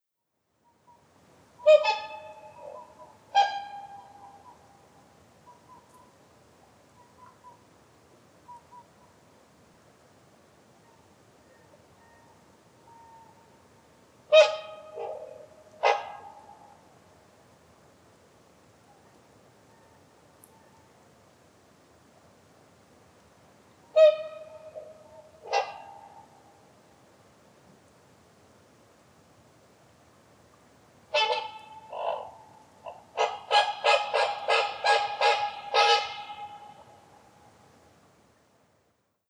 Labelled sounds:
Whooper Swan (Cygnus cygnus)
- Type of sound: call
- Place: Sönnerstgrundet, Umeå, Västerbottens län, Sweden
- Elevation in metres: 0
- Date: 2022-08-23 20:00